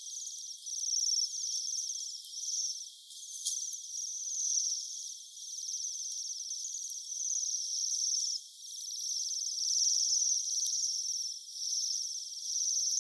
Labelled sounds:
Bohemian Waxwing (Bombycilla garrulus)
- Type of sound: song